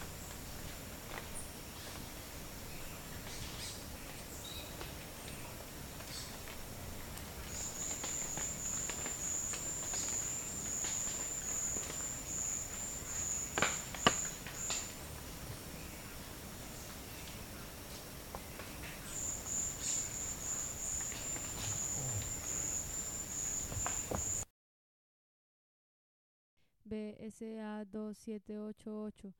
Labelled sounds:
Red-legged Honeycreeper (Cyanerpes cyaneus)